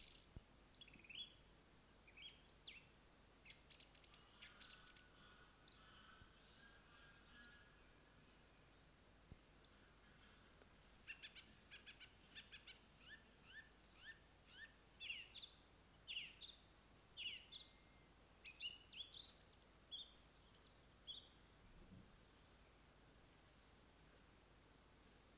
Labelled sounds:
Song Thrush (Turdus philomelos)
- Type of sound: song